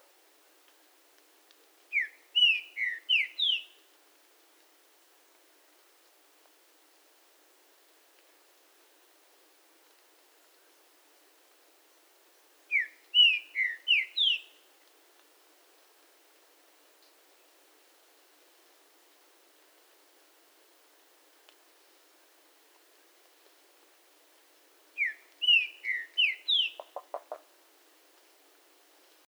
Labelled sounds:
Green-winged Saltator (Saltator similis)
- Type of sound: song